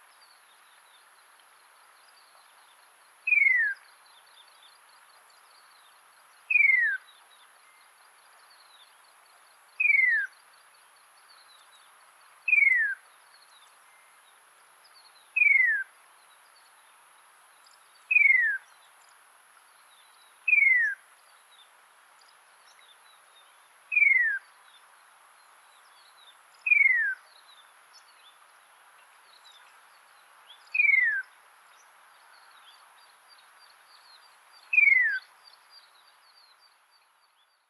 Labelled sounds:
Chestnut-capped Babbler (Timalia pileata)
- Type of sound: song